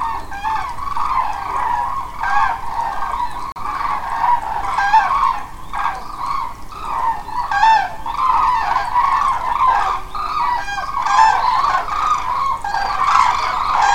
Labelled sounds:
Common Crane (Grus grus)